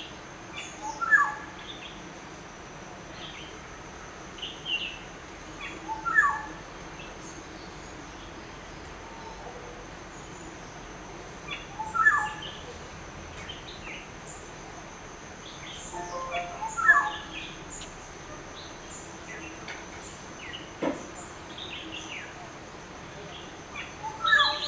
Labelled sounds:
Black-hooded Oriole (Oriolus xanthornus)
- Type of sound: call